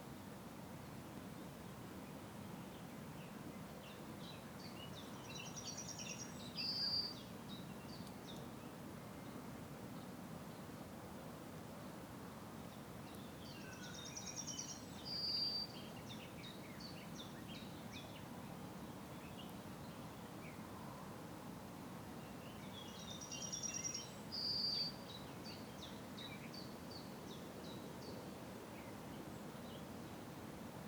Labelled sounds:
Yellowhammer (Emberiza citrinella)
- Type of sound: song